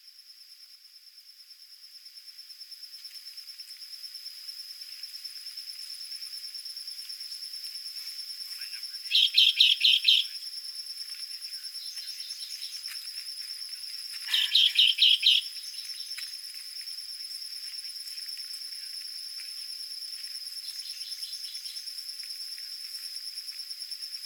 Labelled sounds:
Small Ground Finch (Geospiza fuliginosa)
- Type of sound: call